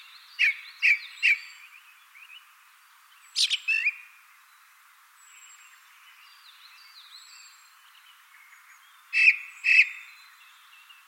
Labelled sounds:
Ring Ouzel (Turdus torquatus)
- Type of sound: song